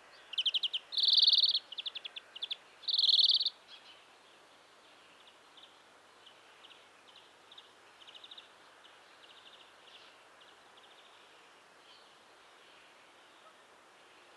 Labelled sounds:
European Greenfinch (Chloris chloris)
- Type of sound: song